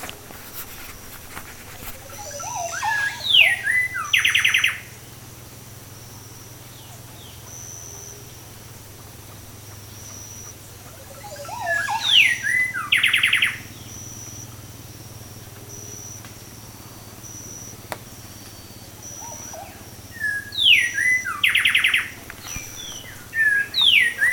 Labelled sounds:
Black-throated Wren (Pheugopedius atrogularis)
- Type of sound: song
- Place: Rancho Naturalista, Costa Rica
- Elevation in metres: 1000
- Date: 2018-03-09 09:30